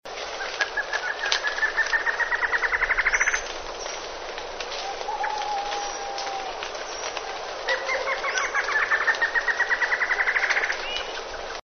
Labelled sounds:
Planalto Slaty Antshrike (Thamnophilus pelzelni)
- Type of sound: song
- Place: Frecheirinha, Brazil
- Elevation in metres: 850
- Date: 2013-05-19 07:30